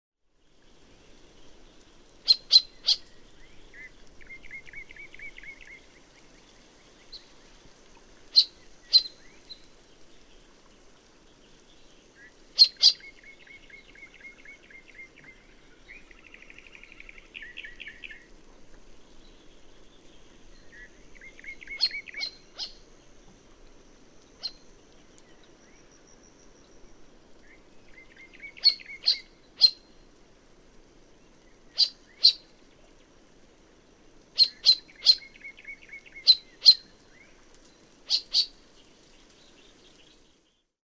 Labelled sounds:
Madagascar Grebe (Tachybaptus pelzelnii)
- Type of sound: call
- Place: Bemanevika, Mahajanga, Madagascar
- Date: 2012-10-06 09:00